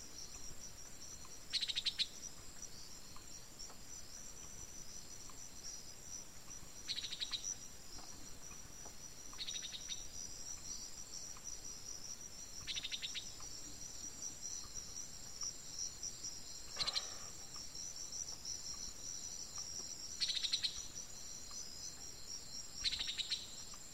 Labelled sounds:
Antillean Nighthawk (Chordeiles gundlachii)
- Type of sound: song